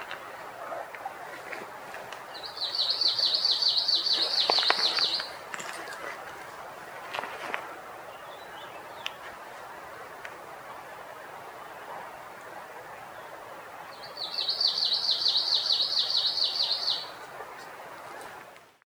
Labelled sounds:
Kamchatka Leaf Warbler (Phylloscopus examinandus)
- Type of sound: song